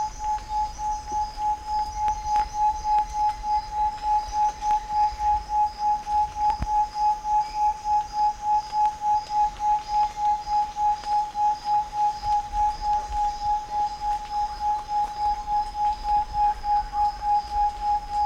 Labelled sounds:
Piping Bellbird (Ornorectes cristatus)
- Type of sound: song